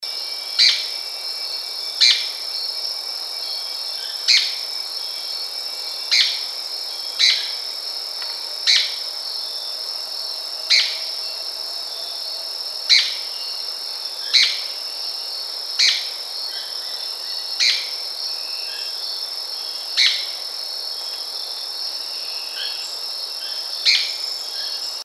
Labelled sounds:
Eastern Woodhaunter (Automolus subulatus)
- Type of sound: alarm?
- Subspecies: subulatus
- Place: Pacto Sumaco road, Napo, Ecuador
- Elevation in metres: 1300
- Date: 2001-08-25 18:00